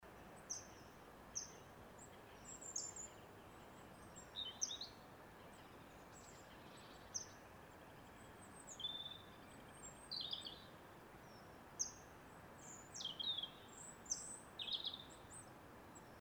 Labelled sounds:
Common Kingfisher (Alcedo atthis)
- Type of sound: call
- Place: Thorpe Park, o/s Thorpe Park (near Chertsey), Surrey, England, United Kingdom
- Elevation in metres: 20
- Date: 2015-02-15 09:00